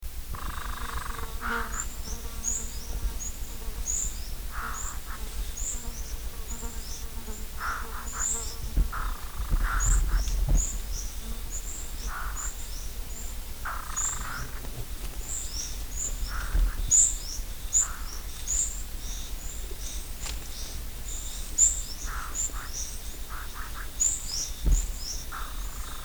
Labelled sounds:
Natterer's Slaty Antshrike (Thamnophilus stictocephalus)
- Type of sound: call
- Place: Cristalino Jungle Lodge, MT, Brazil
- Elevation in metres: 240
- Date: 2004-05-14
- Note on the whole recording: Previously published on AVoCet as AV10169. Certainty: 100%. ID determined by: seen. Response to playback. GPS: Google Earth